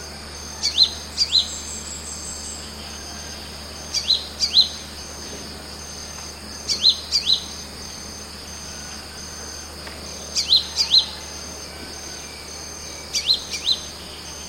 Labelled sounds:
Brown-throated Sunbird (Anthreptes malacensis)
- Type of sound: call
- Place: Rainforest Discovery Center, Forest Trail, Sepilok, Sandakan, Sabah, Malaysia
- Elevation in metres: 20
- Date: 2015-01-10 10:00